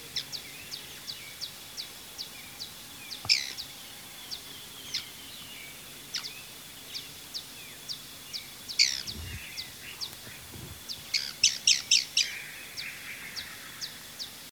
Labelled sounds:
Sclater's Tyrannulet (Phyllomyias sclateri)
- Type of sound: dawn song